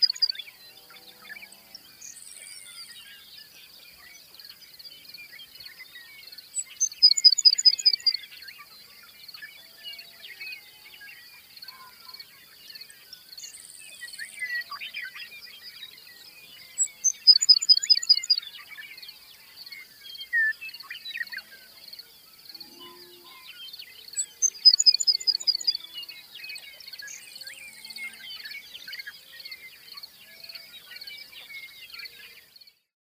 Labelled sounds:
Baird's Sparrow (Centronyx bairdii)
- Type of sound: song